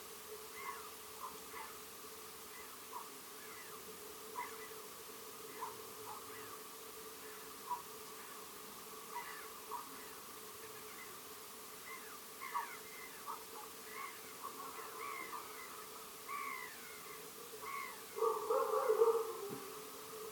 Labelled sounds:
Black-headed Gull (Chroicocephalus ridibundus)
- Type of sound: nocturnal flight call
- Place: Ireland, Bunmahon, County Waterford
- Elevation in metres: 10
- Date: 2020-06-08 23:15